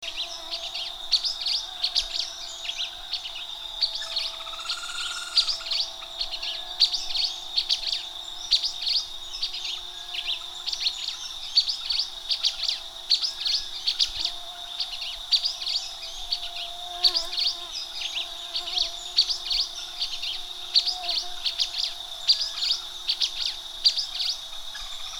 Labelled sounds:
Silver-beaked Tanager (Ramphocelus carbo)
- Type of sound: song
- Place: Conchas, São Paulo, Brazil
- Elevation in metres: 500
- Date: 2016-12-14 06:00
- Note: FCF01881 - Fonoteca Casa da Floresta